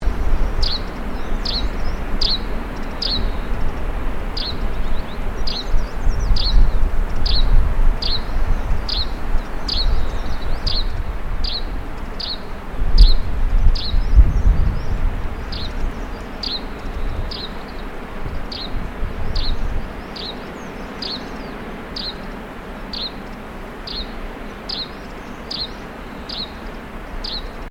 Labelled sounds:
Black-throated Prinia (Prinia atrogularis)
- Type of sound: song
- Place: India Dirang, Arunachal Pradesh, India
- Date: 2009-02-10